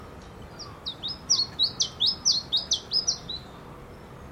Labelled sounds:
Common Chiffchaff (Phylloscopus collybita)
- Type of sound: song
- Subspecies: tristis
- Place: Lower Moors, St Mary's, Isles of Scilly, England, United Kingdom
- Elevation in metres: 2
- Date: 2013-04-12 11:48
- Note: Uploaded as pure P. c. tristis, but with reservations: Song - tempo/rhythm seems slower than true tristis: maybe this is plastic song (bird aged as 2nd cal-y spring). It does have vague similarities with subsong of a first-winter, published in Catching the Bug, Constantine et al ( 2012). Call - not the classic 'peep' of tristis; rather, an upward inflected 'weet', higher in pitch than collybita, but not unknown in tristis (again cf. Constantine et al. 2012). Incidentally, this makes me wonder whether there is any element of plasticity here, or whether young birds in western Europe are 'learning' the upward inflection from collybita; or a combination of both. Plumage aspect - a fairly typical-looking ‘grey and white type’ individual, but with olive hues to the crown, mantle and scapulars, and yellowish wash to fore-supercilium. I have little or no experience regarding development and variability in vocalizations of tristis; or of vocalizations within zone of overlap with abietinus